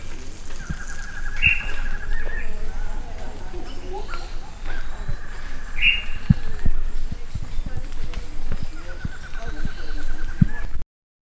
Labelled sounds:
Black-crowned Antshrike (Thamnophilus atrinucha)
- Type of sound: song
- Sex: male
- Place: Panama Rainforest Discovery Centre, Panama
- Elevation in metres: 70
- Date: 2016-10-29 07:25